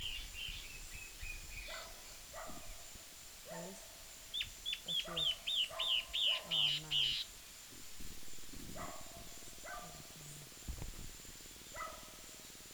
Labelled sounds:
Peruvian Warbling Antbird (Hypocnemis peruviana)
- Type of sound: song
- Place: Brazil
- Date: 2009-04-16
- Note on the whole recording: track T2123